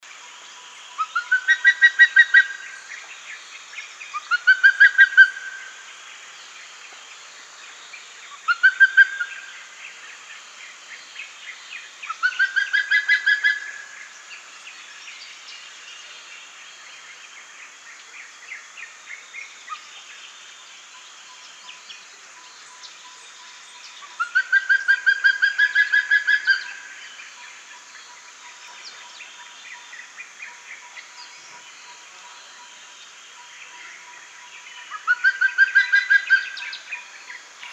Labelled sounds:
Crowned Eagle (Stephanoaetus coronatus)
- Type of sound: at a nest, call
- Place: Rondo Retreat garden and nearby trail system, Kakamega Forest, Kakamega County, Kenya
- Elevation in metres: 1600
- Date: 2018-11-22 12:32